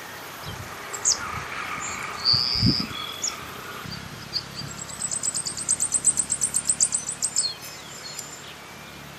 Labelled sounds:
Grassland Yellow Finch (Sicalis luteola)
- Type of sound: call, song
- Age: adult
- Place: Euclides da Cunha, Bahia, Brazil
- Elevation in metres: 550
- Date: 2022-01-09 10:44